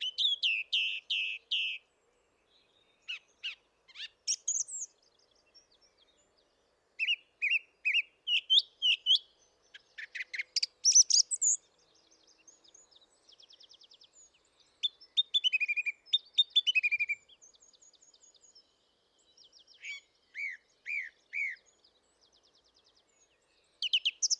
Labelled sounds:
Song Thrush (Turdus philomelos)